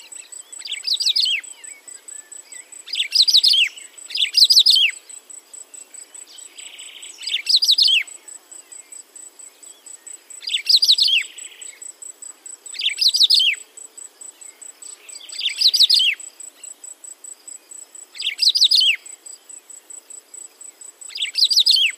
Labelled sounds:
Black-throated Saltator (Saltatricula atricollis)
- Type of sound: song
- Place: Serra do Cipo, Minas Gerais, Brazil
- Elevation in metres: 950
- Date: 2016-09-29 09:30